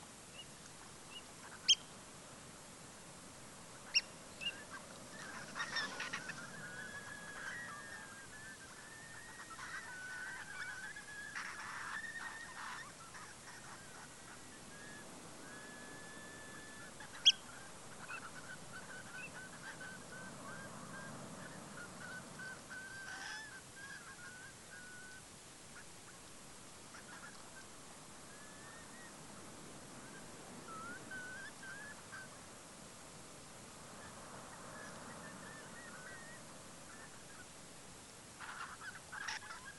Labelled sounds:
Eurasian Whimbrel (Numenius phaeopus)
- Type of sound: chatter